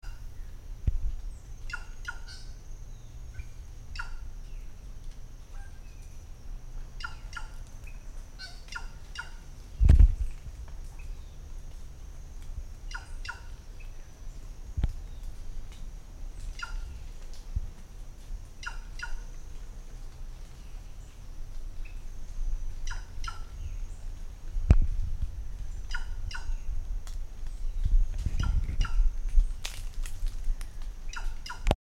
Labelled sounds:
White-naped Jay (Cyanocorax cyanopogon)
- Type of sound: call
- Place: Iporá, State of Goiás, Brazil
- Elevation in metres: 600
- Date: 2013-12-19 08:02
- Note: The specimen was recorded in dry forest in "Fazenda Macaco". This record is part of the data for Mateus França de Souza's studies, UEG-RENAC